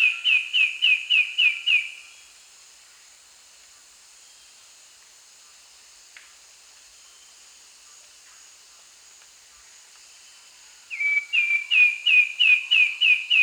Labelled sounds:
Sooty Antbird (Percnostola fortis)
- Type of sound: song